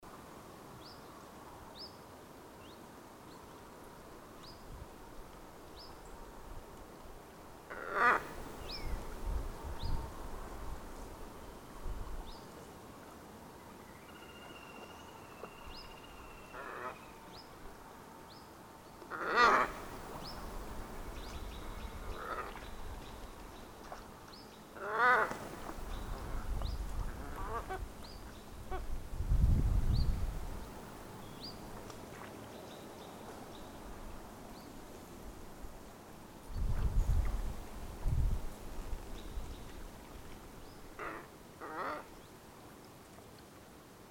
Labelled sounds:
Glossy Ibis (Plegadis falcinellus)
- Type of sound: call
- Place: El Condado (near Almonte), Huelva, Andalucía, Spain
- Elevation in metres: 10
- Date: 2014-02-20 17:00
- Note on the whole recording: What seemed to be only about ten birds foraging in a wooded and swampy area, turned out to be a flock of about 150 when they suddenly flew (after about 150 seconds)